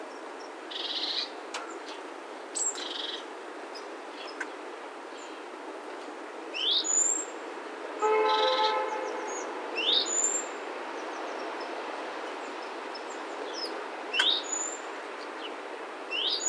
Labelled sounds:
Great Tit (Parus major)
- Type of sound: call
- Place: Augsburg, Vogelmauer 13, Germany
- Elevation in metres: 480
- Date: 2016-01-16 09:30